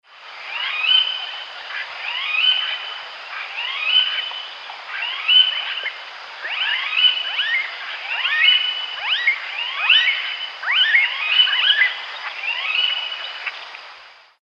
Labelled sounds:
Blackish Rail (Pardirallus nigricans)
- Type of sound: song
- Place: Yacutinga Lodge, Andresito, Misiones, Argentina
- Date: 2003-03-20